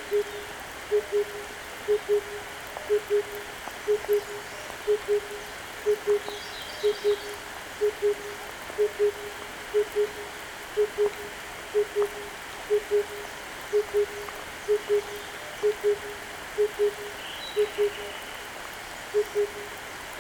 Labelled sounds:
Oriental Cuckoo (Cuculus optatus)
- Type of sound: song